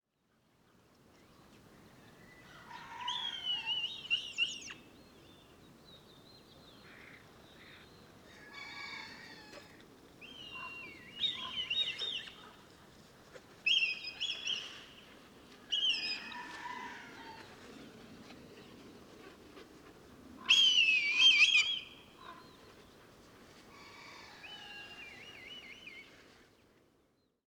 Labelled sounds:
Red Kite (Milvus milvus)
- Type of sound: call, flight call
- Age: adult
- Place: La Moraña (near Tornadizos de Arévalo), Ávila, Castilla y León, Spain
- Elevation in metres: 850
- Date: 2022-12-06 13:30
- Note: Group of birds flying over a little carrion. Some were perched on pine trees and others on the ground eating